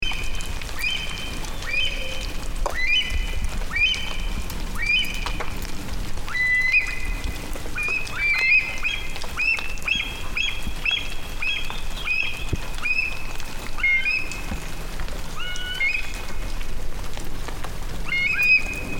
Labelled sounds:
Himalayan Monal (Lophophorus impejanus)
- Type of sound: call
- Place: Khaliya Top, Munsiyari, India
- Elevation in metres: 2800
- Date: 2018-04-04 06:00